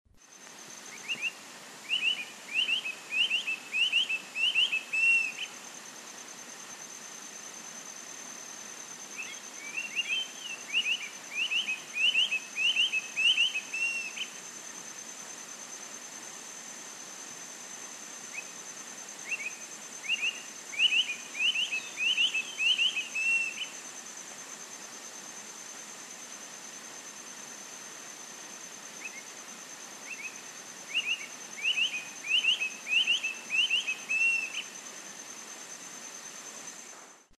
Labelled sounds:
Bright-rumped Attila (Attila spadiceus)
- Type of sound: song
- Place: Las Delicias, Nicaragua
- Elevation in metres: 0